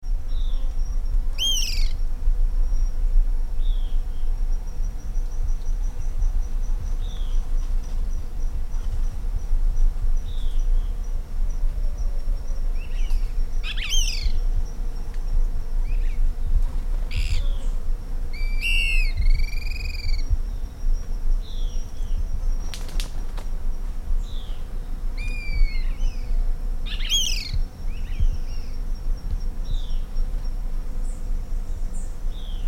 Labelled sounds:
Dusky-capped Flycatcher (Myiarchus tuberculifer)
- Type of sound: alarm call, call, song
- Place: Reserva Ecológica dos Petroleiros, Tinguá, Nova Iguaçu, RJ, Brazil
- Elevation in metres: 155
- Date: 2020-08-07 09:00